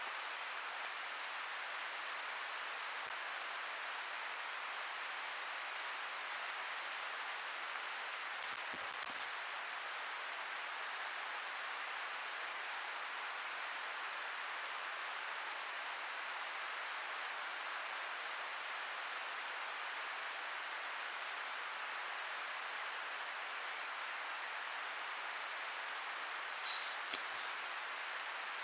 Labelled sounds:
Coal Tit (Periparus ater)
- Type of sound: call
- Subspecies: sardus
- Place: Arrondissement de Corte (near Corte), Haute-Corse, Corsica, France
- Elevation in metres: 1400
- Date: 2022-10-11 13:00